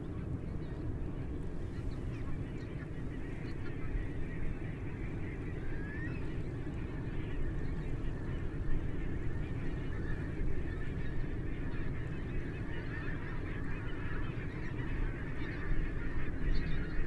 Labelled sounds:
Pink-footed Goose (Anser brachyrhynchus)